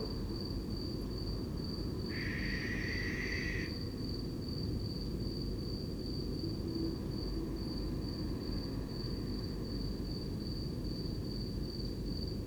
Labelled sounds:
Western Barn Owl (Tyto alba)
- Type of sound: call, nocturnal flight call
- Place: Leno, Provincia di Brescia, Lombardia, Italy
- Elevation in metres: 70
- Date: 2022-10-04 02:30